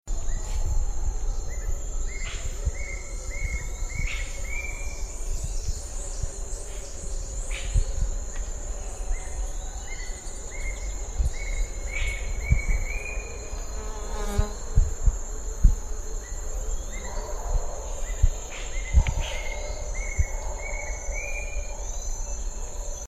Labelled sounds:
Bright-rumped Attila (Attila spadiceus)
- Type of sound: song
- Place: Allpahuayo-Mishana Reserve, Loreto, Peru
- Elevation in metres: 100
- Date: 2006-09-21 07:00